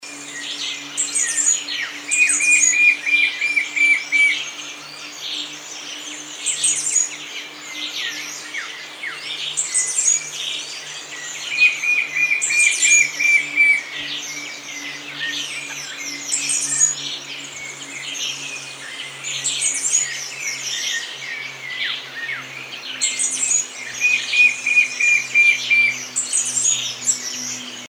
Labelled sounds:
Sooty Grassquit (Asemospiza fuliginosa)
- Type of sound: song
- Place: Ubatuba, SP. Corcovado, Brazil
- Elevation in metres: 20
- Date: 1994-11-26 08:05
- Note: Several birds singing low down in bushes and small trees - two seen